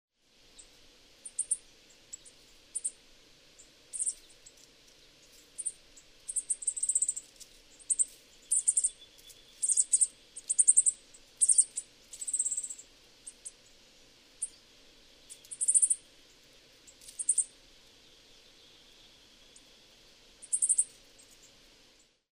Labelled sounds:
White-throated Oxylabes (Oxylabes madagascariensis)
- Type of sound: call
- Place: Ranomafana National Park, Fianarantsoa, Madagascar
- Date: 2012-10-20 14:00